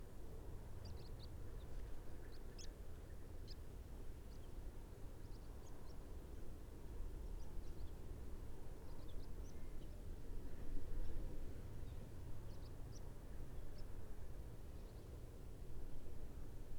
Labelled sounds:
Meadow Pipit (Anthus pratensis)
- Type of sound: call, flight call
- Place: Ryedale District (near Helperthorpe), North Yorkshire, England, United Kingdom
- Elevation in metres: 100
- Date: 2020-09-05 07:50